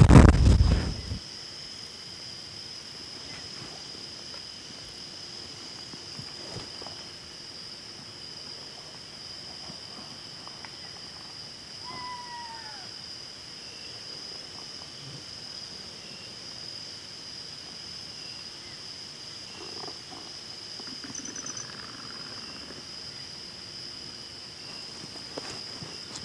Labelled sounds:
Mottled Owl (Strix virgata)
- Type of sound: call